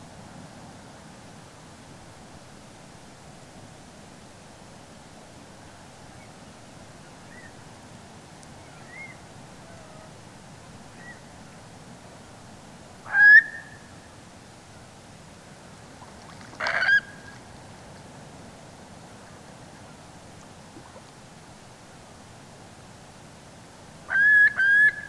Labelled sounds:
Eurasian Curlew (Numenius arquata)
- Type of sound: nocturnal flight call